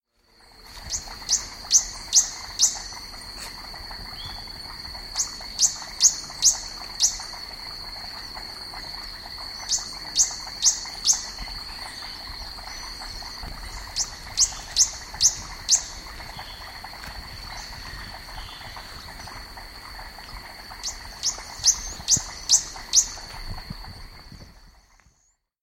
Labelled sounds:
Brown Violetear (Colibri delphinae)
- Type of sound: song
- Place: La Escalera, Bolívar, Venezuela
- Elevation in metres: 1400
- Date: 2015-02-06 00:00